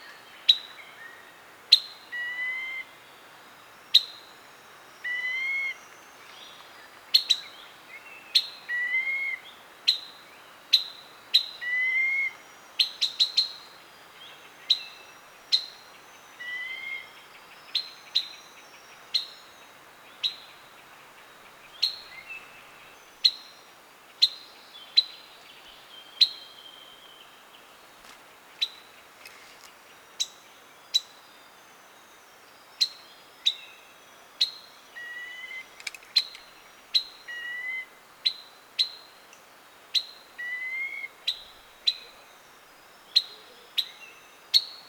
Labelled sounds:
Streaked Wren-Babbler (Gypsophila brevicaudata)
- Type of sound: alarm call